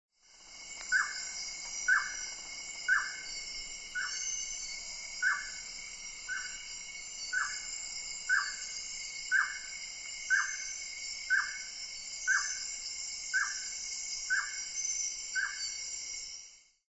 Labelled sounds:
Brown Nightjar (Veles binotatus)
- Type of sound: song
- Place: Kakum National Park, Ghana
- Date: 2022-03-22 18:30